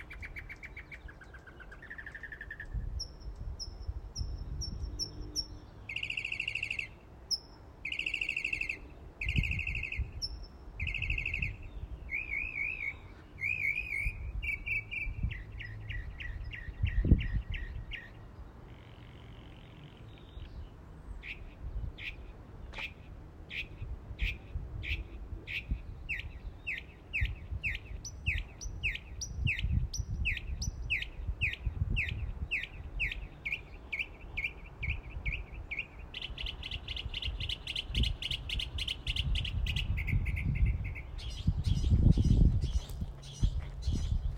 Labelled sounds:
Northern Mockingbird (Mimus polyglottos)